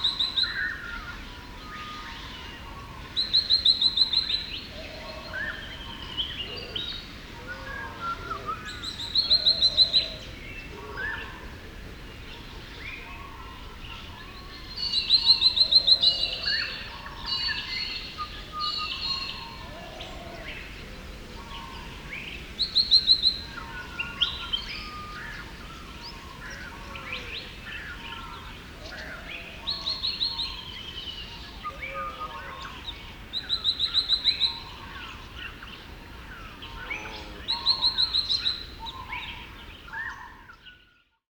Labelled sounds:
Brown Treecreeper (Climacteris picumnus)
- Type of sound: song